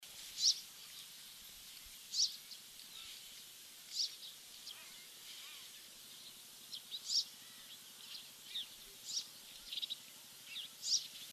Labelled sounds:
Rock Sparrow (Petronia petronia)
- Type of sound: call
- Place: QingHai Lake, Qinghai province, China
- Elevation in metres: 3260
- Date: 2008-08-06 7:00